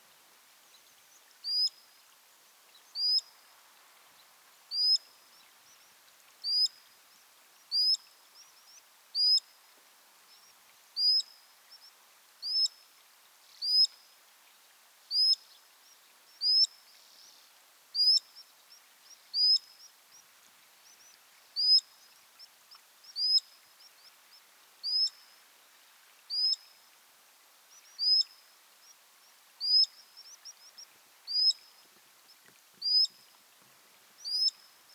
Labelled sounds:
Common Sandpiper (Actitis hypoleucos)